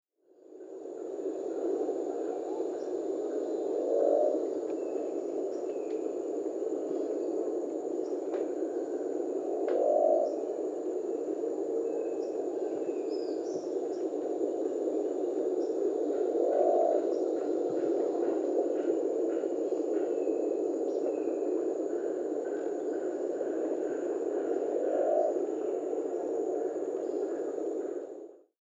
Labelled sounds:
Short-billed Pigeon (Patagioenas nigrirostris)
- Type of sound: call
- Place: Esquinas lodge, Piedras Blancas NP, Puntarenas, Costa Rica
- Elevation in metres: 100
- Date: 2010-03-20 10:15